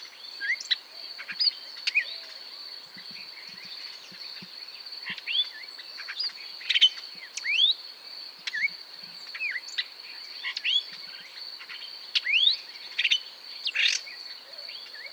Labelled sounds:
Hooded Oriole (Icterus cucullatus)
- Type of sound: dawn song